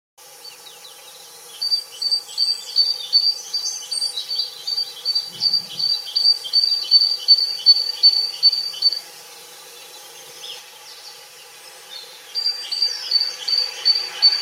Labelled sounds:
Great Tit (Parus major)
- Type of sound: song
- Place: Parc de la Font dels Oms (near Cardedeu), Barcelona, Catalunya, Spain
- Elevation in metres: 220
- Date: 2021-03-15 11:00